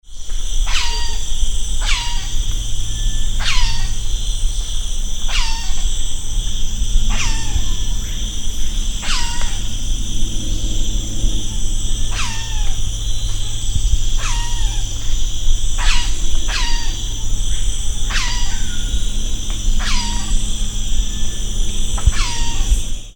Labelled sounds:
Amazonian Barred Woodcreeper (Dendrocolaptes certhia)
- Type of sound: call
- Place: Sabalillo, Loreto, Peru
- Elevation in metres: 100
- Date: 2009-04-28 16:35
- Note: Carrying food. Airplane noise in BG